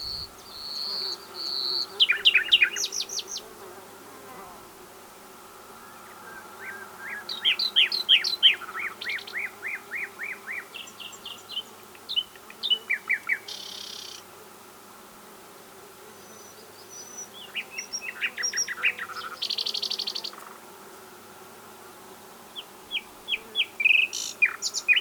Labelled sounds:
Common Nightingale (Luscinia megarhynchos)
- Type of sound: song